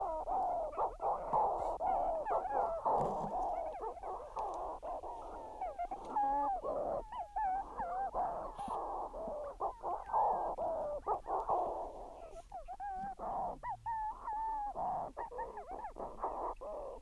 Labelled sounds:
Manx Shearwater (Puffinus puffinus)
- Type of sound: call
- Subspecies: puffinus
- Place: Marloes and St. Brides, Pembrokeshire, Wales, United Kingdom
- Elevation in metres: 30
- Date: 2016-05-16 00:39